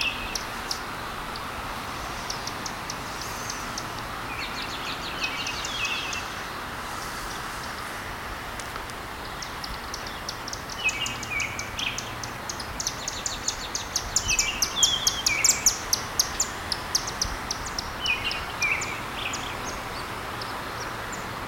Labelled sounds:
Chimney Swift (Chaetura pelagica)
- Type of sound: call